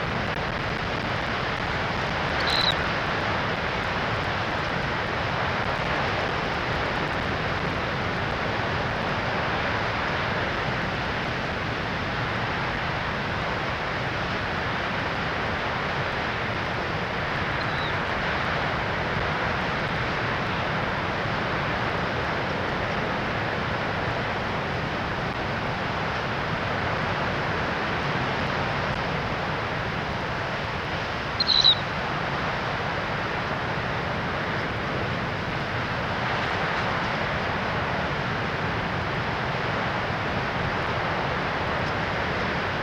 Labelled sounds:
Dunlin (Calidris alpina)
- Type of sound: nocturnal flight call
- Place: Cost ar Reun, Ouessant, Finistère, Bretagne, France
- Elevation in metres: 20
- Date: 2019-09-28 03:00